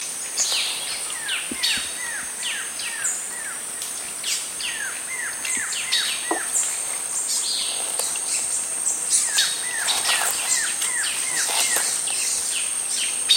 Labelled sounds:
Black-crested Antshrike (Sakesphorus canadensis)
- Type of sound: call
- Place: Montsinéry-Tonnegrande, Rivière des Cascades, French Guiana
- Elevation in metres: 10
- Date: 2019-03-05 09:00